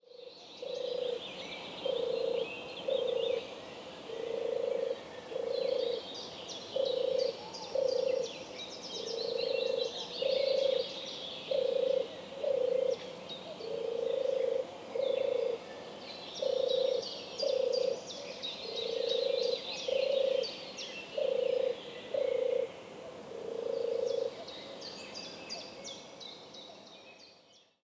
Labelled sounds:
European Turtle Dove (Streptopelia turtur)
- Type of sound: song
- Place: Gmina Kobiór (near Świerczyniec), Pszczyna County, Śląskie, Poland
- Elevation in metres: 260
- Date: 2021-05-23 07:10